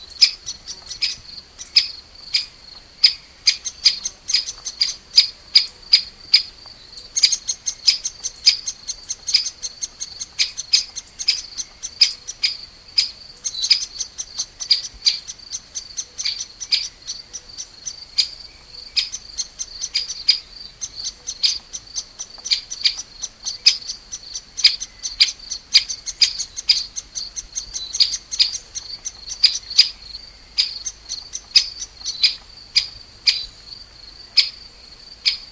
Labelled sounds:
Great Spotted Woodpecker (Dendrocopos major)